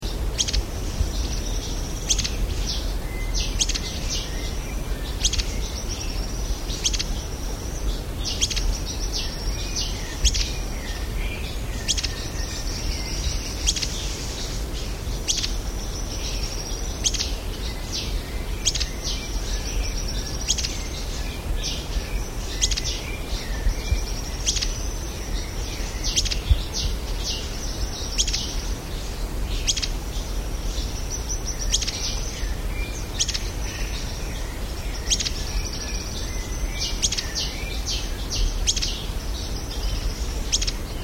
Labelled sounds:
White-throated Tyrannulet (Mecocerculus leucophrys)
- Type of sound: song
- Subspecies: leucophrys
- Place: Río Achirales, Tariquia, Tarija, Bolivia
- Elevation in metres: 1730
- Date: 1992-10-05 5:45